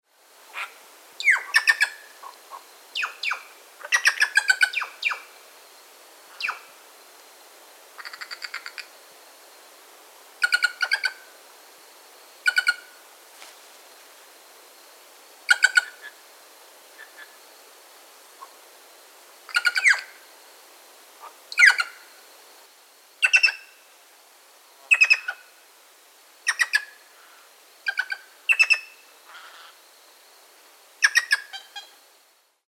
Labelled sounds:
Plush-crested Jay (Cyanocorax chrysops)
- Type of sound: song
- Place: Acambuco, Tartagal, Salta, Argentina
- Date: 2005-02-07